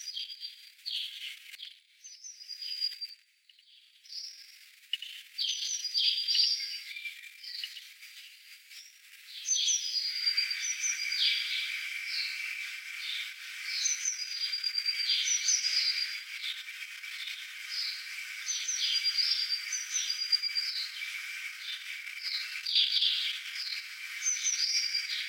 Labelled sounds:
Eurasian Blue Tit (Cyanistes caeruleus)
- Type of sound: song